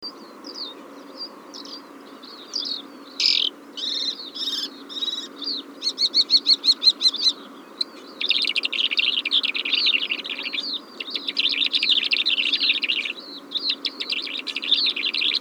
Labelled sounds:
Mediterranean Short-toed Lark (Alaudala rufescens)
- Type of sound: song
- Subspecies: rufescens
- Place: Isla de Lanzarote (near Teguise), Las Palmas, Canary Islands, Spain
- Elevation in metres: 80
- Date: 2003-03-18 13:00